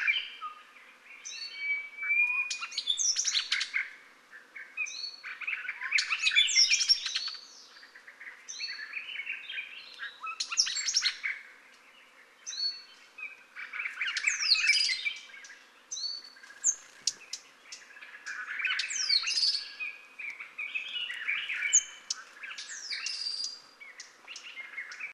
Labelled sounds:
Anchieta's Sunbird (Anthreptes anchietae)
- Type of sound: song